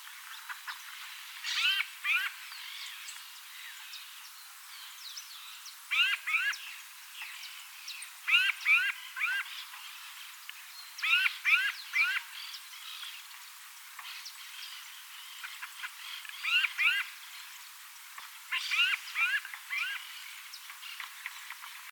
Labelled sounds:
Rufous-bellied Thrush (Turdus rufiventris)